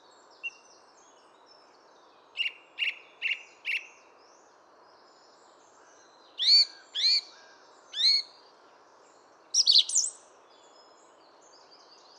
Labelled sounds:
Song Thrush (Turdus philomelos)
- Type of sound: song